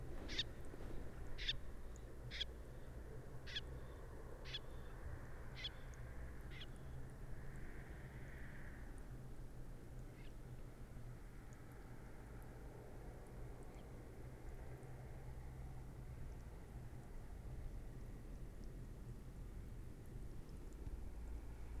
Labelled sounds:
Common Snipe (Gallinago gallinago)
- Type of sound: flight call
- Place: Dervaig, Argyll and Bute, United Kingdom
- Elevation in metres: 0
- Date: 2015-04-12 21:21
- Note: Snipe flight call ... not filtered ... parabolic